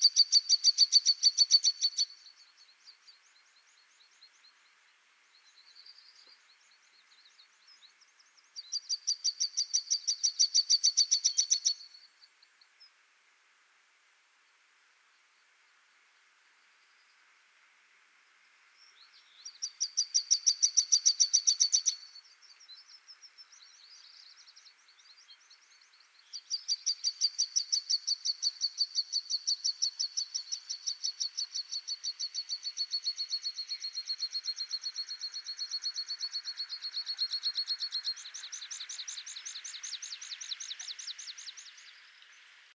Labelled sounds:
Water Pipit (Anthus spinoletta)
- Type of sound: song